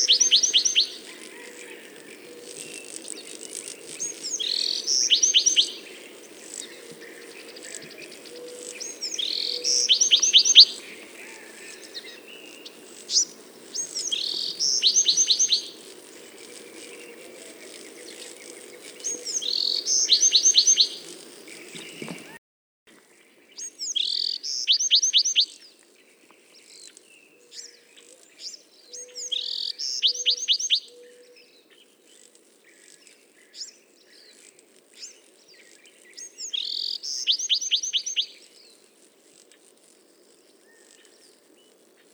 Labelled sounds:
Bewick's Wren (Thryomanes bewickii)